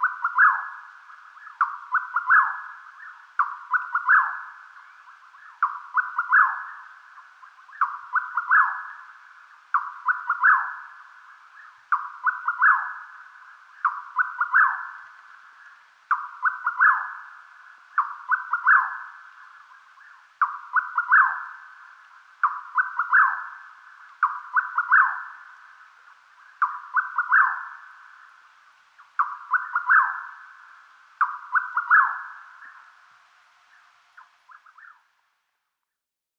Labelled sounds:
Rufous Nightjar (Antrostomus rufus)
- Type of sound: song